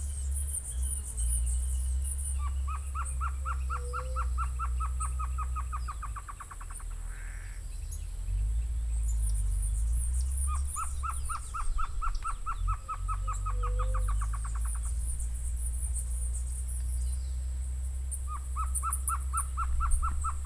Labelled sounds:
Great Antshrike (Taraba major)
- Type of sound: song